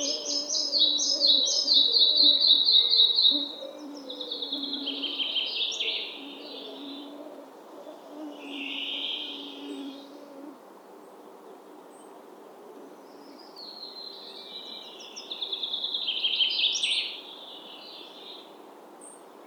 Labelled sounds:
Red-breasted Flycatcher (Ficedula parva)
- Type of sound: song